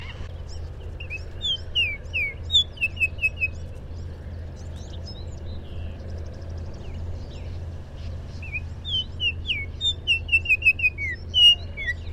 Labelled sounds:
Altamira Oriole (Icterus gularis)
- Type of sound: song
- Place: General Bravo, Nuevo León, Mexico
- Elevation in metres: 260
- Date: 2017-04-10 08:00